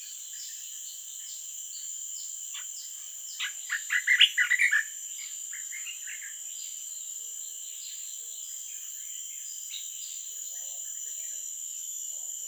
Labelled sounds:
Olive-winged Bulbul (Pycnonotus plumosus)
- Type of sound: song